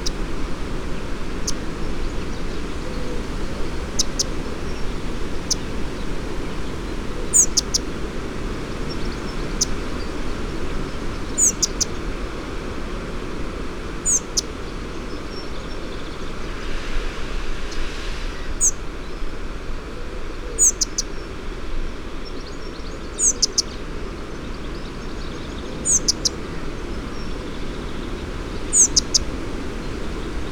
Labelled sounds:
Spotted Flycatcher (Muscicapa striata)
- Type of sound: call